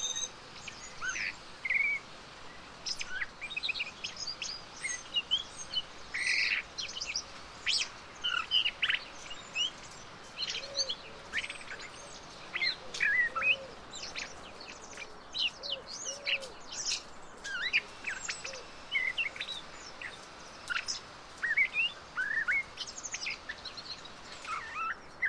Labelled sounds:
Common Blackbird (Turdus merula)
- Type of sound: subsong